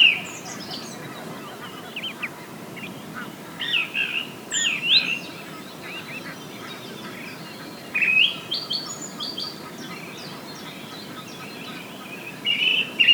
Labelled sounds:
Song Thrush (Turdus philomelos)
- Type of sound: song